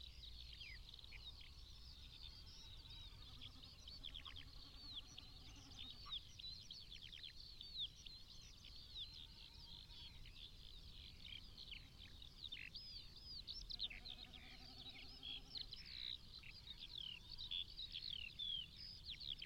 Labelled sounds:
Common Snipe (Gallinago gallinago)